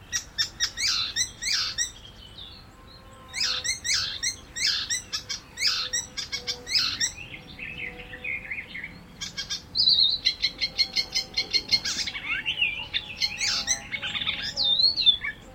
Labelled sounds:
Icterine Warbler (Hippolais icterina)
- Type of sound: song